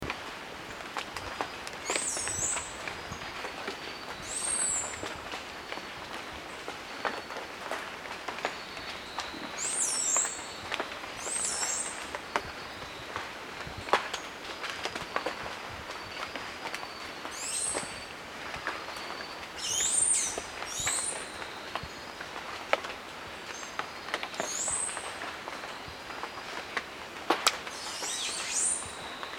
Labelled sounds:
Olive-backed Tanager (Mitrospingus oleagineus)
- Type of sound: call
- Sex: female, male
- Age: adult
- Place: Uiramutã, State of Roraima, Brazil
- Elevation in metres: 1600
- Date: 2019-12-13 07:00